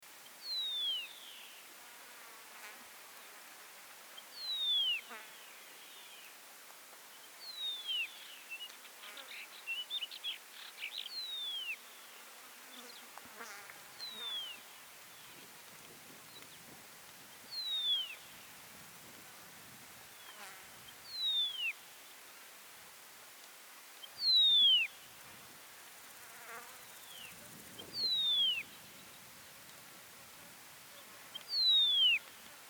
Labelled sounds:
Eastern Long-billed Lark (Certhilauda semitorquata)
- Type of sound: song
- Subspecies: semitorquata
- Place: nr Daggakraal, Pixley Ka Seme Local Municipality, Eastvaal District Council, Mpumalanga, South Africa
- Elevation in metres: 1800
- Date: 2019-11-04 08:58